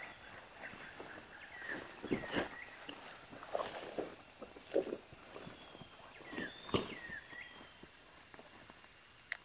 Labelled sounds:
African Emerald Cuckoo (Chrysococcyx cupreus)
- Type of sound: song
- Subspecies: cupreus
- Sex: male
- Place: Atewa Ridge, Ghana
- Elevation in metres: 700
- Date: 2021-10-30 10:30